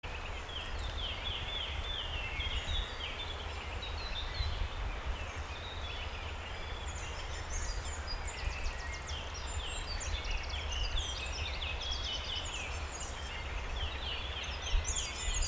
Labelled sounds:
Eurasian Blackcap (Sylvia atricapilla)
- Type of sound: song
- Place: San Martino sulla Marrucina, Provincia di Chieti, Abruzzo, Italy
- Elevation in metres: 320
- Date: 2016-03-26 13:00
- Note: In mixed wood of deciduous, near a small stream and wetland, with poplar trees. The mistery is the song that start at the 1 second and return at the 9 seconds. The other songs is titmouse and others (not important for identification)